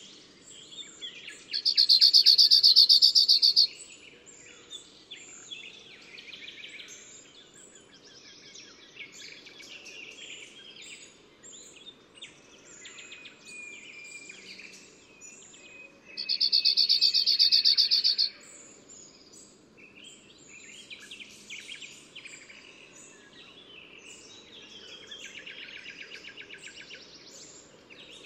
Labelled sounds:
Cirl Bunting (Emberiza cirlus)
- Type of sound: song